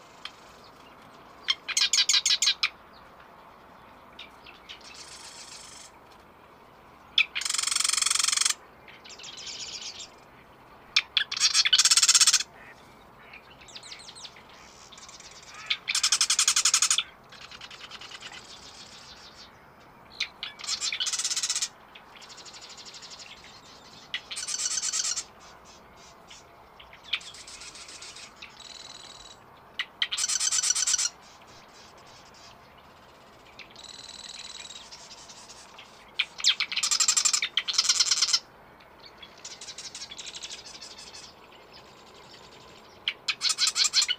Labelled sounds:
Marsh Wren (Cistothorus palustris)